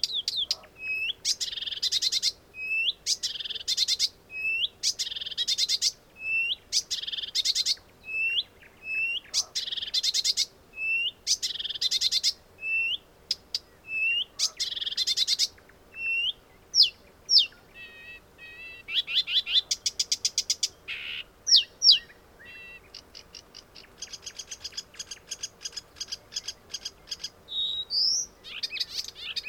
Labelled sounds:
Blyth's Reed Warbler (Acrocephalus dumetorum)
- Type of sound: song